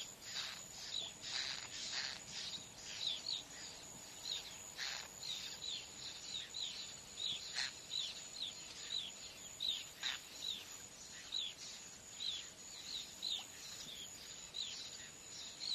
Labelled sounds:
Whiskered Tern (Chlidonias hybrida)